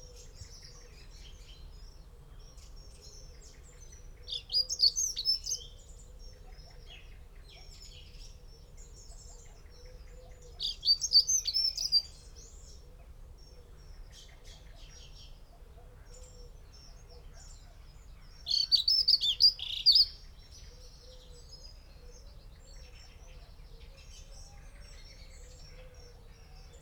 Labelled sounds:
Dunnock (Prunella modularis)